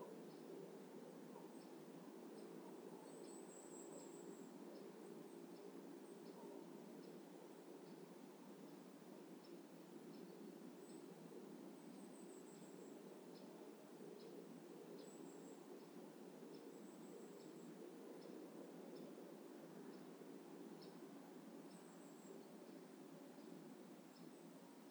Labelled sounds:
Goldcrest (Regulus regulus)
- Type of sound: call